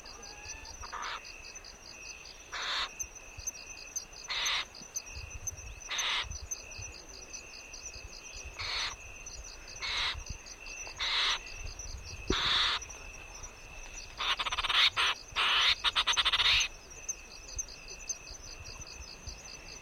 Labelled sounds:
Swinhoe's Storm Petrel (Hydrobates monorhis)